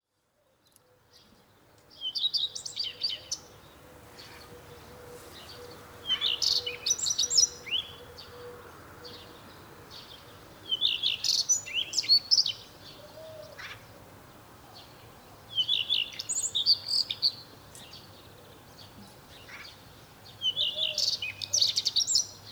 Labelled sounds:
Common Redstart (Phoenicurus phoenicurus)
- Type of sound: song
- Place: Villa Mattoni, TE, Italy
- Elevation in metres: 260
- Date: 2023-04-09 08:30